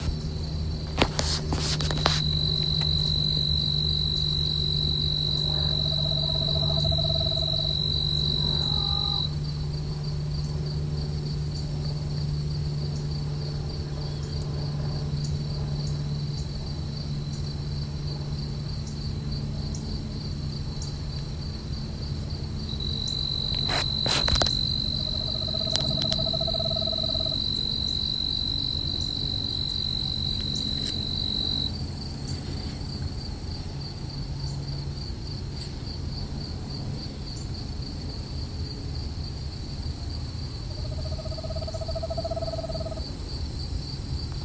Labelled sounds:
Eastern Screech Owl (Megascops asio)
- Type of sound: Monotonic Trill, call
- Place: Merkel, Jones County, Texas, United States
- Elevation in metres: 550
- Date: 2020-07-29 21:30
- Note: Amplified. Thick soapberry and hackberry trees along a creek crossing a road